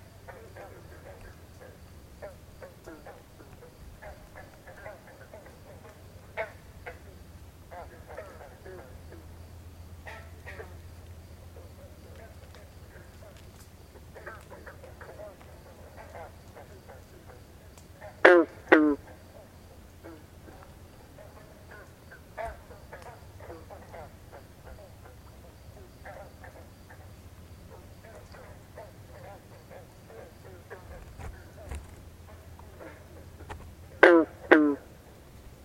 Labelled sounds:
Bronze Frog (Aquarana clamitans)
- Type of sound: advertisement call